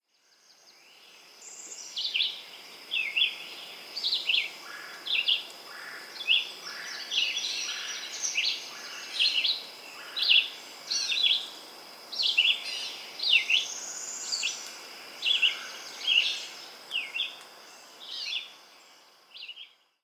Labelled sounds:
Red-eyed Vireo (Vireo olivaceus)
- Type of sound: song
- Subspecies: griseus
- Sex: male
- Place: Skidaway Island, Chatham County, GA USA, United States
- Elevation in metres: 0
- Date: 2020-04-24 07:00
- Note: Typical song for this species. Bottomland forest